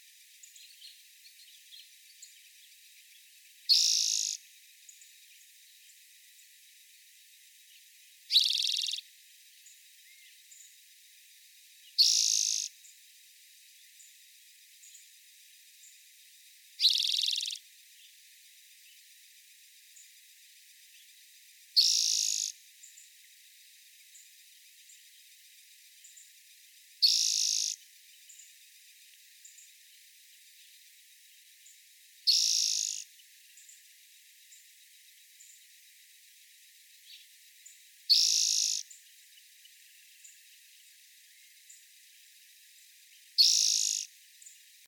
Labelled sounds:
Spotted Towhee (Pipilo maculatus)
- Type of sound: song